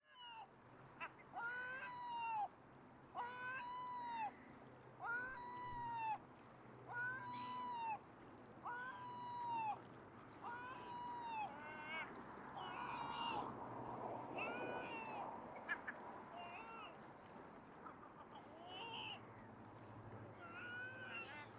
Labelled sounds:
Yellow-legged Gull (Larus michahellis)
- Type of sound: call
- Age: adult
- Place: Tivoli, Cork City, County Cork, Ireland
- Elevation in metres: 0
- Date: 2020-08-01 11:24
- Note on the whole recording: Some calls given by a 4CY Yellow-legged Gull on the shoreline, seemingly prompted by the presence of an adult type Lesser Black-backed Gull nearby (also heard in the recording giving a few short calls), and probably aggressive in terms of demarcation of a feeding 'territory'. This individual bird has, at the time of writing, been favouring the same area for around a week, and may have been present prior to this, so may very well be defending its favoured feeding spots. Noise reduction applied, otherwise no real editing performed